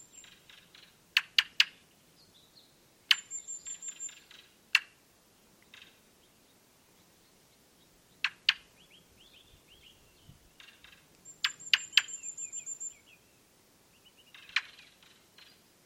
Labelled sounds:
Ring Ouzel (Turdus torquatus)
- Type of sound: call